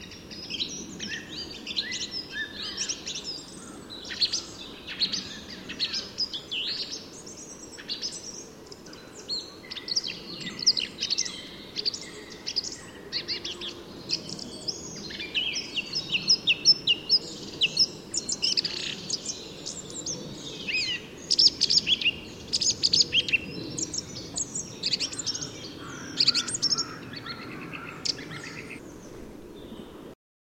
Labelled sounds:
Song Thrush (Turdus philomelos)
- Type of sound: song